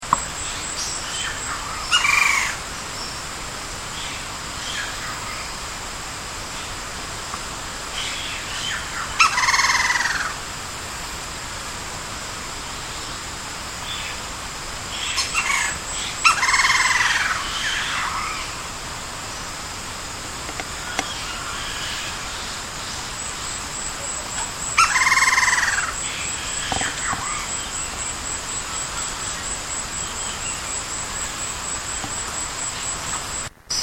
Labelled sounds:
Lineated Woodpecker (Dryocopus lineatus)
- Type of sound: song
- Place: Sachavacayoc Lodge, Tambopata, Peru
- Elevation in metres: 270
- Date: 2003-09-23 10:00